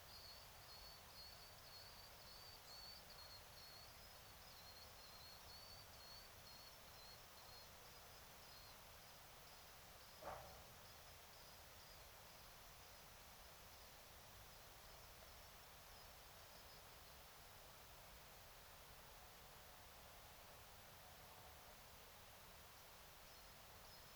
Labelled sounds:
White-rumped Swift (Apus caffer)